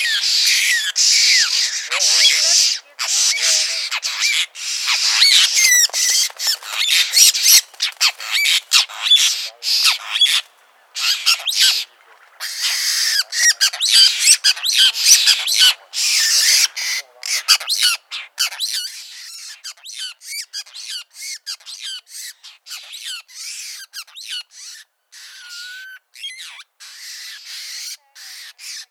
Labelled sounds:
Apostlebird (Struthidea cinerea)
- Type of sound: call